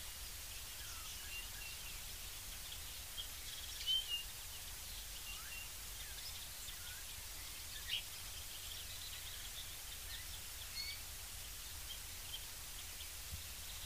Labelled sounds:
Common Linnet (Linaria cannabina)